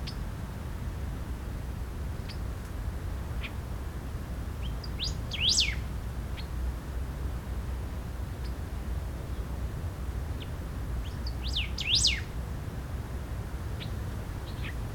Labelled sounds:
Golden-billed Saltator (Saltator aurantiirostris)
- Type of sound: song